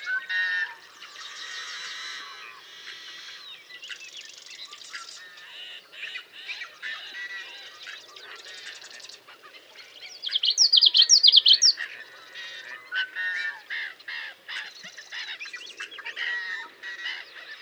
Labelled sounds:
Common Yellowthroat (Geothlypis trichas)
- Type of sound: song